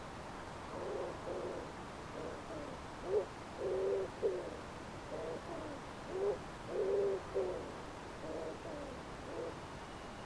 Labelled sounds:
Common Wood Pigeon (Columba palumbus)
- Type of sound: song
- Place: Great Britain (near London), Greater London, England, United Kingdom
- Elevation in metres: 70
- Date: 2020-11-28 02:15